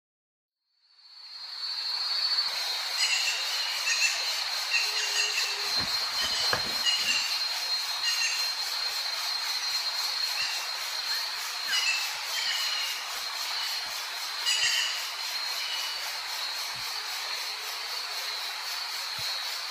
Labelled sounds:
Black-chested Jay (Cyanocorax affinis)
- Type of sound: call
- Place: El Totumo, Spa ambiental los Alpes, Ibagué, Tolima, Colombia
- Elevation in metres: 950
- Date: 2017-08-29 11:50